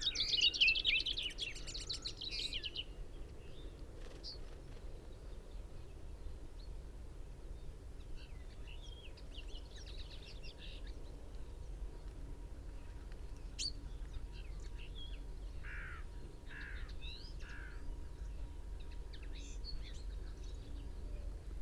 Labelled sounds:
Song Thrush (Turdus philomelos)
- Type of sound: song